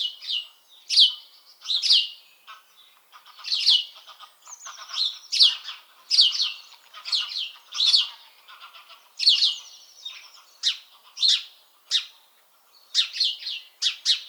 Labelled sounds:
House Sparrow (Passer domesticus)
- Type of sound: song